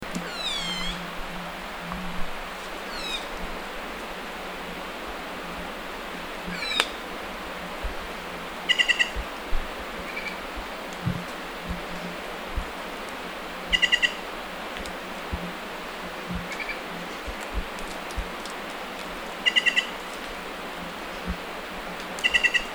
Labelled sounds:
Plush-crested Jay (Cyanocorax chrysops)
- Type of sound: call, song
- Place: Araraquara, São Paulo, Brazil
- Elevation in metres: 600
- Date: 2012-06-18 07:00